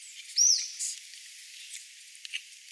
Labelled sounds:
Southern Scrub Flycatcher (Sublegatus modestus)
- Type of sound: call
- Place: Cristalino Jungle Lodge, MT, Brazil
- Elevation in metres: 260
- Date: 2014-08-10 06:30